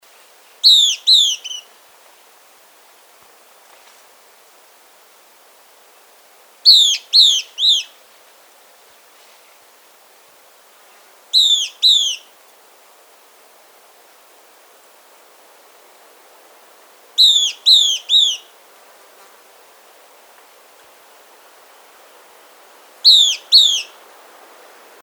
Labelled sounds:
Grey-breasted Flycatcher (Lathrotriccus griseipectus)
- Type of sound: song
- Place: Sozoranga, Loja, Ecuador
- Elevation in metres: 1600
- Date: 2001-09-29 12:00